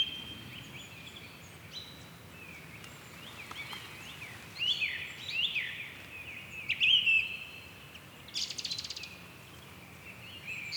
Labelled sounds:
Song Thrush (Turdus philomelos)
- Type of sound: song